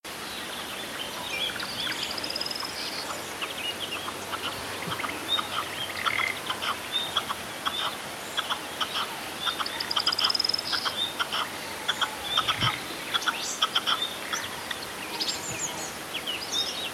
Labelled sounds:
Red-legged Partridge (Alectoris rufa)
- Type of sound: song
- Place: Castelo Rodrigo, Figueira de Castelo Rodrigo, Guarda, Portugal
- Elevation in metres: 750
- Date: 2015-06-07 07:00